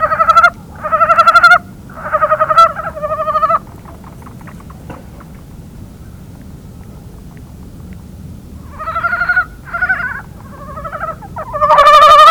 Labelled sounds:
Dybovsky's Frog (Rana dybowskii)
- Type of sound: advertisement call